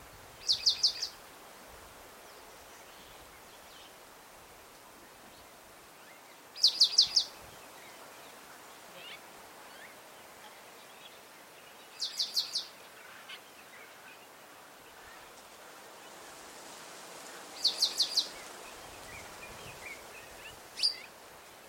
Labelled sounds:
African Pied Wagtail (Motacilla aguimp)
- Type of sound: song
- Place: Ol Pajeta Conservancy, Laikipia, Kenya
- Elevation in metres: 1800
- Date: 2015-05-03 08:30